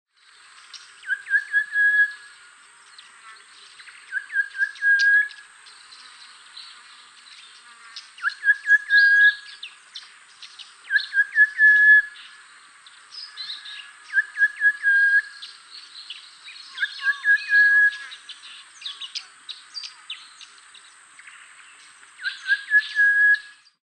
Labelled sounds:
Orange-breasted Bushshrike (Chlorophoneus sulfureopectus)
- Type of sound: song
- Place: Okavango river area, Rundu, Namibia
- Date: 2016-11-17 7:30